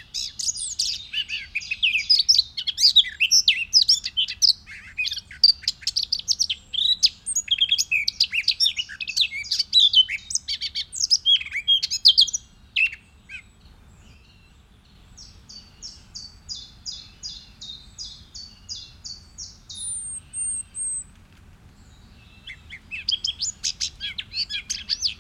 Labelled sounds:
Eurasian Blackcap (Sylvia atricapilla)
- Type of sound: song